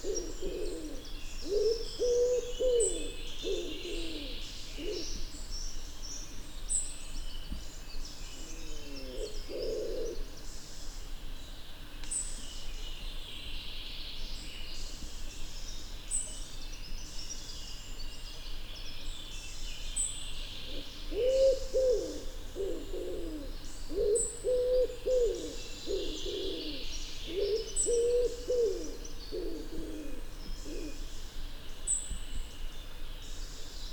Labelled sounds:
Common Wood Pigeon (Columba palumbus)
- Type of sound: song